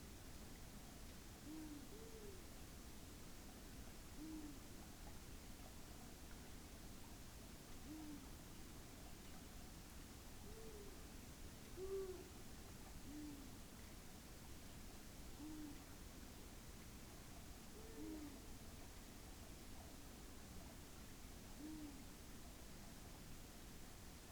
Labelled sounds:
Long-eared Owl (Asio otus)